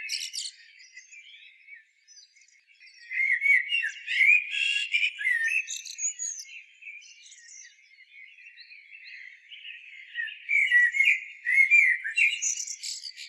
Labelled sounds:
Common Blackbird (Turdus merula)
- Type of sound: song